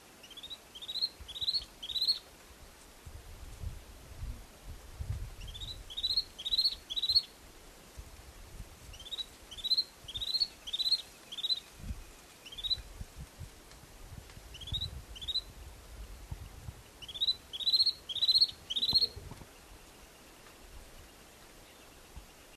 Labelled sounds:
Mouse-colored Thistletail (Asthenes griseomurina)
- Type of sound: alarm call